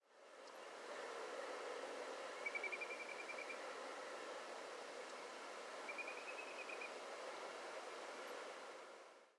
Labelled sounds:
Eurasian Whimbrel (Numenius phaeopus)
- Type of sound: nocturnal flight call
- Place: Landsort, Nynäshamn Municipality, Stockholms län, Sweden
- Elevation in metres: 10
- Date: 2022-07-24 03:00